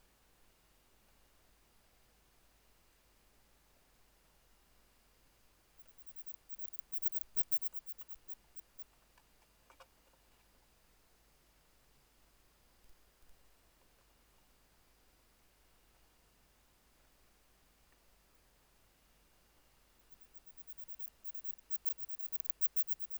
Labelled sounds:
Odontura stenoxypha
- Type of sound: calling song